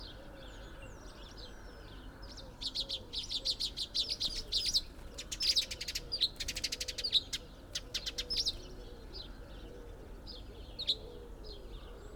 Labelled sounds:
Eurasian Tree Sparrow (Passer montanus)
- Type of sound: call
- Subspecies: montanus
- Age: adult
- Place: Ryedale District, (near Helperthorpe), North Yorkshire, England, United Kingdom
- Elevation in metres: 80
- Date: 2021-01-24 08:06
- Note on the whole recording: Tree sparrow call ... dpa 460s clipped to twigs to Zoom H5 ... taken from extended recording ... background noise